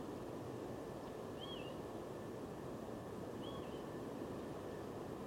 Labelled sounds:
Northern Lapwing (Vanellus vanellus)
- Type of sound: call, flight call, nocturnal flight call
- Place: Great Britain (near Scopwick), Lincolnshire, England, United Kingdom
- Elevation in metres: 20
- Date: 2020-11-30 20:55